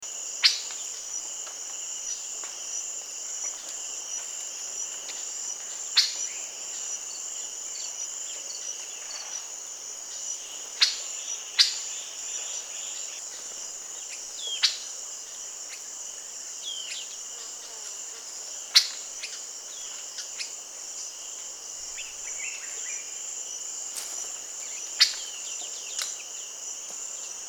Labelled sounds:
Holub's Golden Weaver (Ploceus xanthops)
- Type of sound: call
- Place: Dzalamyama - s of lodge nr dambo, Central Region, Malawi
- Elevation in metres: 1200
- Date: 2015-12-14 08:36